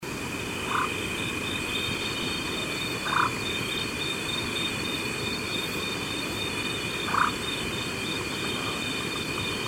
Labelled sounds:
Blackish Nightjar (Nyctipolus nigrescens)
- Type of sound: flight call
- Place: Napo: km 3 Narupa-Loreto road, Ecuador
- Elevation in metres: 1350
- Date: 1992-10-10 20:32